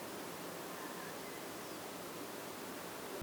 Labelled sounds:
Common Reed Bunting (Emberiza schoeniclus)
- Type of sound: flight call, night flight call
- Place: Tarnos, Landes, Nouvelle-Aquitaine, France
- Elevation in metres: 40
- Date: 2019-03-02 05:00
- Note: filter : amplified